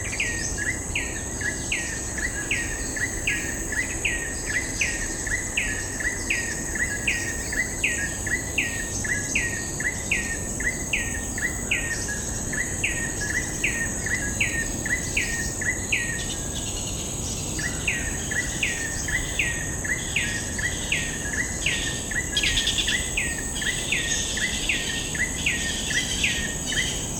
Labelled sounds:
Rufous-tailed Tailorbird (Orthotomus sericeus)
- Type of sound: song
- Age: adult
- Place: Dairy Farm Nature Park, Singapore
- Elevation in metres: 40
- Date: 2022-02-20 08:30